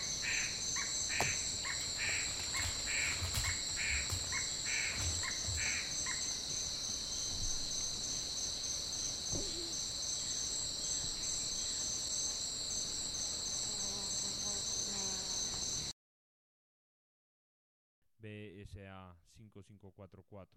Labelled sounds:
Grey Antbird (Cercomacra cinerascens)